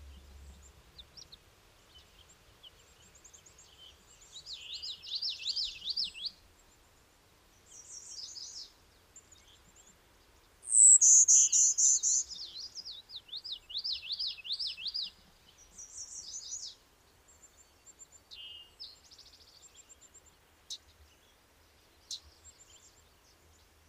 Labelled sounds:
Golden-winged Warbler (Vermivora chrysoptera)
- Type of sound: song